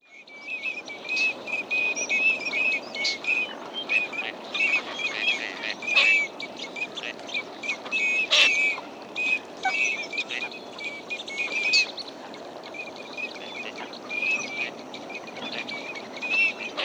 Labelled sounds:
Eurasian Teal (Anas crecca)
- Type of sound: call
- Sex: female, male
- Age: adult
- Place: Miradoiro Lagoa de Vixán, Carreira, Ribeira, Galicia, Spain
- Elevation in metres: 0
- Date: 2023-01-04 15:00